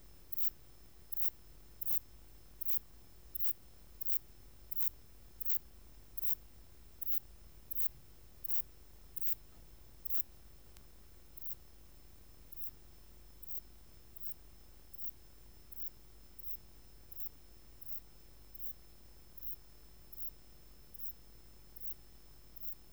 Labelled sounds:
Alpine Saddle-backed Bush-cricket (Ephippiger terrestris)
- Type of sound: calling song
- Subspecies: terrestris
- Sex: male
- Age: adult
- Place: Hautes Alpes, Col dell` Agnello, 5 km NE St. Veran, France
- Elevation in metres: 1740
- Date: 1987-09-04
- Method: studio recording
- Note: Filename: epte8701_125.wav; light: position-detection lamp; tape no.: R87-6; Mikroentfernung 8 cm